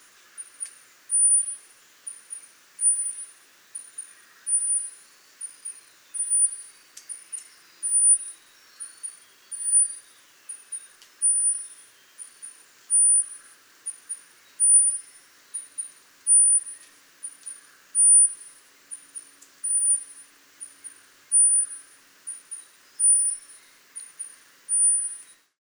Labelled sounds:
Bornean Stubtail (Urosphena whiteheadi)